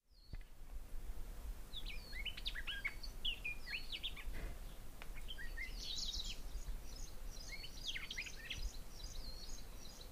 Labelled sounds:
Arabian Warbler (Curruca leucomelaena)
- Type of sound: song
- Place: Ayn Hamran, Dhofar, Oman
- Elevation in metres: 90
- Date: 2014-12-05 09:30
- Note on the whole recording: Singing male from mesquite grove, slowly moving through branches close to head height